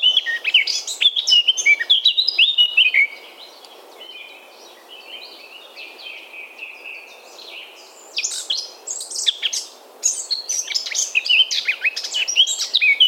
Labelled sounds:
Eurasian Blackcap (Sylvia atricapilla)
- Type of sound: song